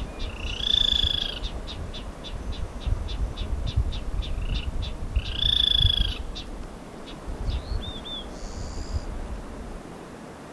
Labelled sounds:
Pale-bellied Tapaculo (Scytalopus griseicollis)
- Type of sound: call